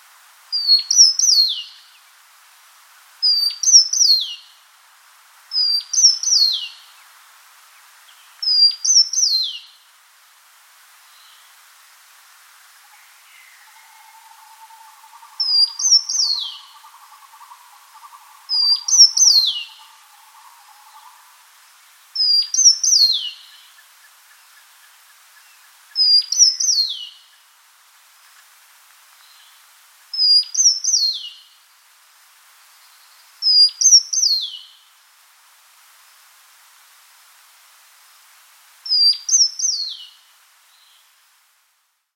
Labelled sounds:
Mountain Wagtail (Motacilla clara)
- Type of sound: song